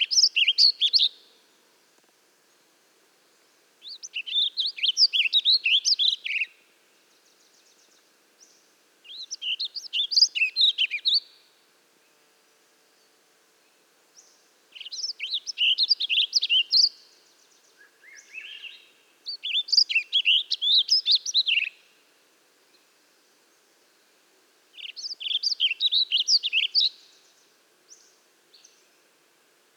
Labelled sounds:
Warbling Vireo (Vireo gilvus)
- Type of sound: song